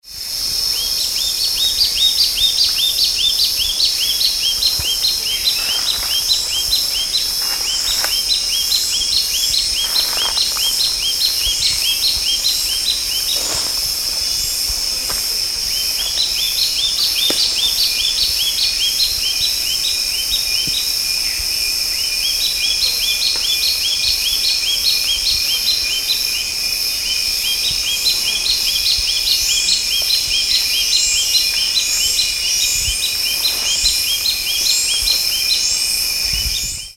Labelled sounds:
Spot-backed Antbird (Hylophylax naevius)
- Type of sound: song
- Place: Amazon Manu Lodge, Madre de Dios, Peru
- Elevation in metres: 260
- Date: 2011-09-27 11:27
- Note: Male after playback. Near creek in terra firme. Slow song type